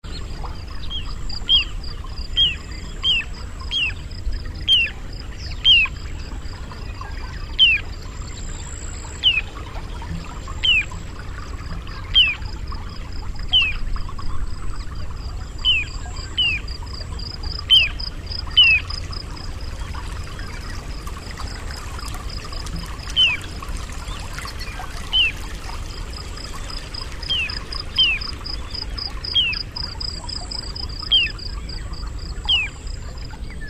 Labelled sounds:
Little Ringed Plover (Charadrius dubius)
- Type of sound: flight call
- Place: Rossano (near Pantano Martucci), Provincia di Cosenza, Calabria, Italy
- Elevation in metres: 0
- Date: 2015-07-31 06:00